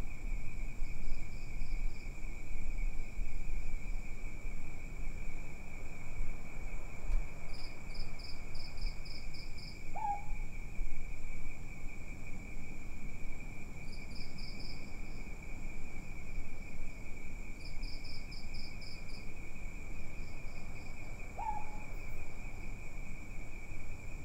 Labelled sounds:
Collared Scops Owl (Otus lettia)
- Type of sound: song